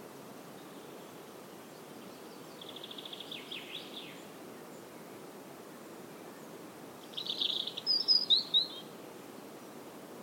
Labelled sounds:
European Robin (Erithacus rubecula)
- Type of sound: song